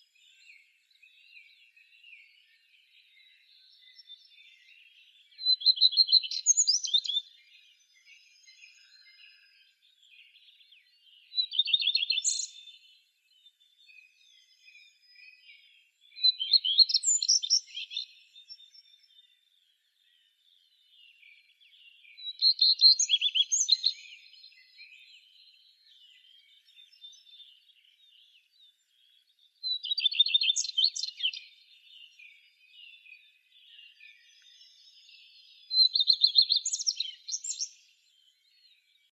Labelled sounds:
Common Redstart (Phoenicurus phoenicurus)
- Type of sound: song